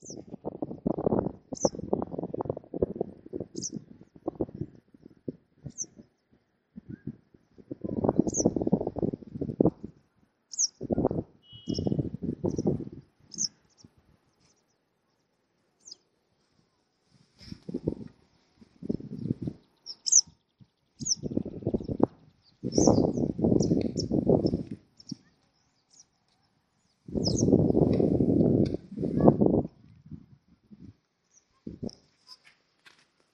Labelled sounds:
Western Yellow Wagtail (Motacilla flava)
- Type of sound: call
- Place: Tapti River, 21.0643, 75.7859, India
- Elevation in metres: 180
- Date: 2016-12-04 12:17